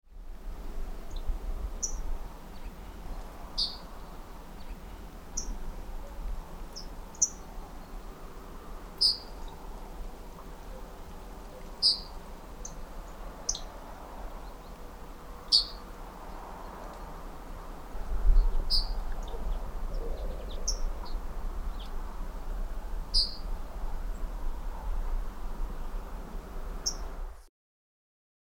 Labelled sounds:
Yellowhammer (Emberiza citrinella)
- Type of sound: call
- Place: Gmina Dzierzgowo, Mława County, Masovian Voivodeship, Poland
- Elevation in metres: 130
- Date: 2018-11-06 08:30